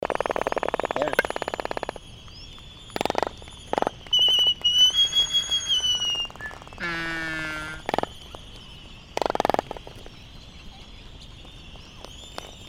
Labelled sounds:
Laysan Albatross (Phoebastria immutabilis)
- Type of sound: call, song
- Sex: female, male
- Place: Sand Island Midway Atoll, United States
- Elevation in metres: 10
- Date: 2012-03-16 18:45
- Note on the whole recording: Laysan albatross group dance ... open mics ... some windblast